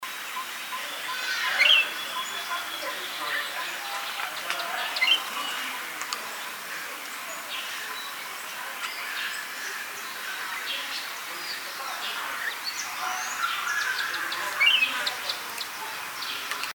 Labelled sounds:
Stuhlmann's Starling (Poeoptera stuhlmanni)
- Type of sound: call
- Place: Rondo Retreat garden and nearby trail system, Kakamega Forest, Kakamega County, Kenya
- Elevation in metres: 1600
- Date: 2018-11-22 12:45